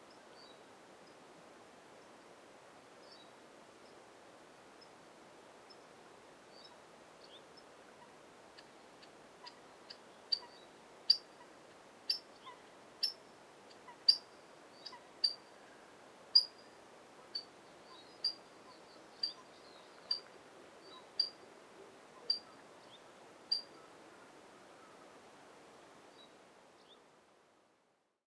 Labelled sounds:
Eurasian Coot (Fulica atra)
- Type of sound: call